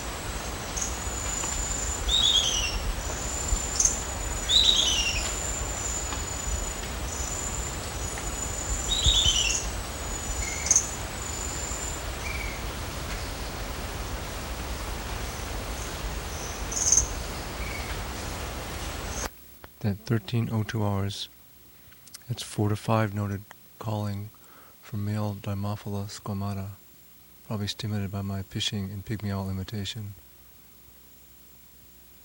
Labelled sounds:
Scaled Antbird (Drymophila squamata)
- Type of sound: song